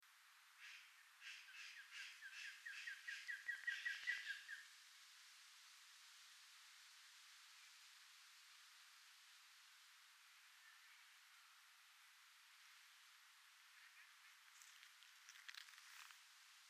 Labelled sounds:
Buff-throated Woodcreeper (Xiphorhynchus guttatus)
- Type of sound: call, song
- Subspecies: dorbignyanus
- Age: adult
- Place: Jardín Botánico, Santa Cruz De La Sierra (near Cotoca), Provincia de Andrés Ibáñez, Departamento de Santa Cruz, Bolivia
- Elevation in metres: 380
- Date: 2021-10-31
- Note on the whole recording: interval shortened at 1:10, then (louder, better) several birds interacting with each other vocally in the canopy; interval shortened at 8:04, 10:33; different, excited set after 11:39; interval shortened at 11:48 for a loud, short song/long call